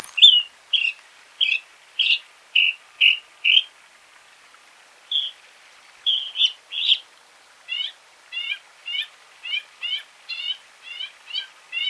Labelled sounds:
Northern Mockingbird (Mimus polyglottos)
- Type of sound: song
- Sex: male
- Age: adult
- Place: C- Canal Bishop, Inyo County, California, United States
- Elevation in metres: 1300
- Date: 2020-05-15 08:00
- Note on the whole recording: Cottonwood riparian Tascam Dr-05 Audacity